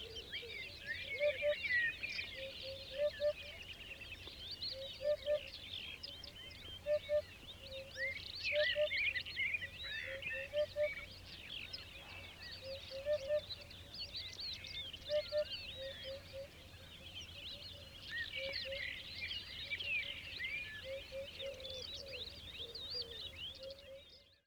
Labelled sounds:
Eurasian Hoopoe (Upupa epops)